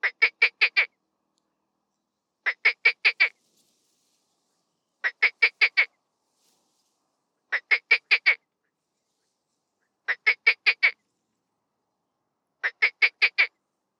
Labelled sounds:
Balkan frog (Pelophylax kurtmuelleri)
- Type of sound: advertisement call